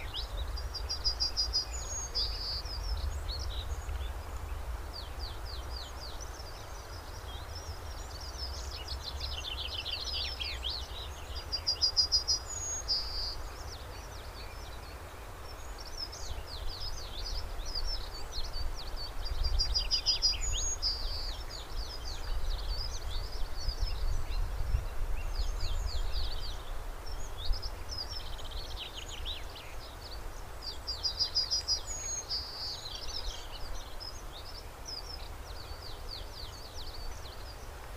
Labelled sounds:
Yellowhammer (Emberiza citrinella)
- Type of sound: song